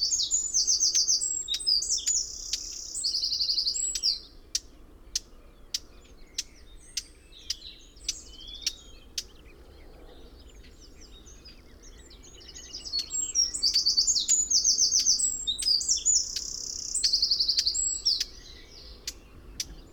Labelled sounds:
Eurasian Blackcap (Sylvia atricapilla)